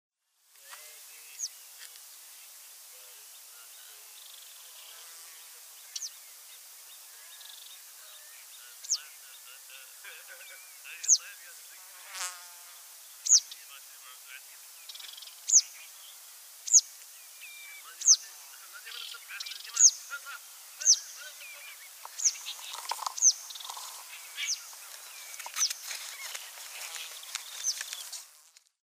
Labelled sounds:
Citrine Wagtail (Motacilla citreola)
- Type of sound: call
- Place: Barr al Hikman, Oman
- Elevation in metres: 0
- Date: 2012-12-16 06:30